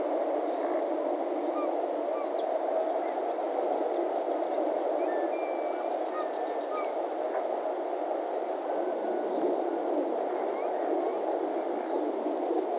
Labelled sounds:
Short-toed Snake Eagle (Circaetus gallicus)
- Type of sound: call
- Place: Les Angles, Gard, Occitanie, France
- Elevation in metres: 150
- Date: 2021-03-29 09:00